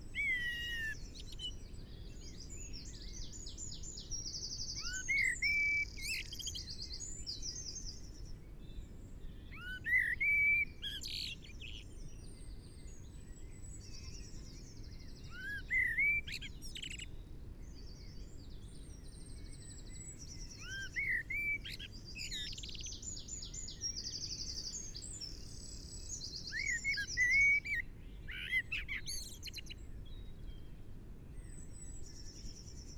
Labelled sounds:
Common Blackbird (Turdus merula)
- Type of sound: song